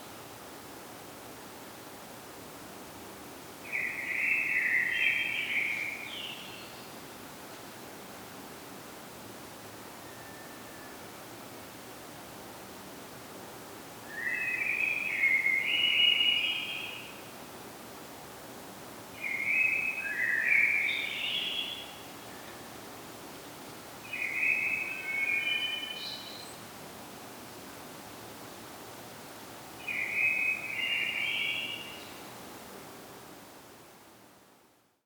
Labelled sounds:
Common Blackbird (Turdus merula)
- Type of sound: song